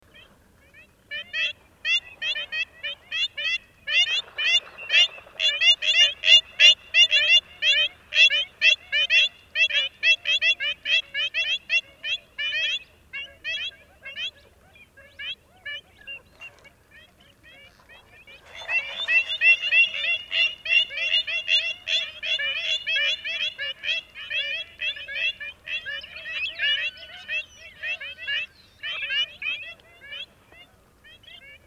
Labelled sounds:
Andean Avocet (Recurvirostra andina)
- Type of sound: call
- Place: Lago Uru Uru, Oruro, Bolivia
- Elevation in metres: 3700
- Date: 2013-08-22 08:15
- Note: natural vocalization; calls from a pair of birds that had flown in from some further part of the lake and over our heads